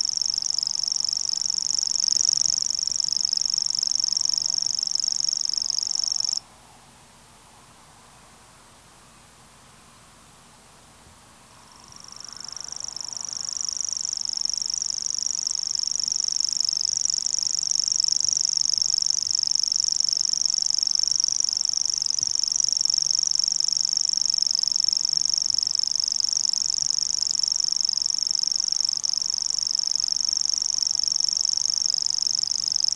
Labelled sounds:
Common Grasshopper Warbler (Locustella naevia)
- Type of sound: song